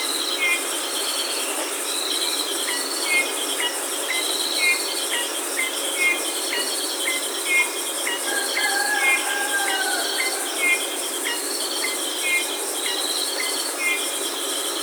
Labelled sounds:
Crested Drongo (Dicrurus forficatus)
- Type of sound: song